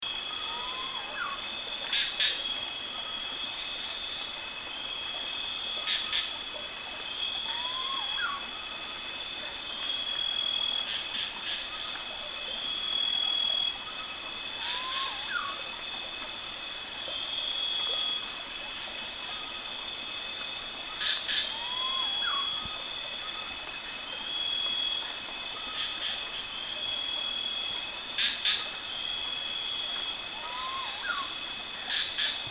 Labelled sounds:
Gould's Frogmouth (Batrachostomus stellatus)
- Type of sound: song
- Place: Pahang; Deerland, Malaysia
- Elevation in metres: 35
- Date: 2009-11-15 05:30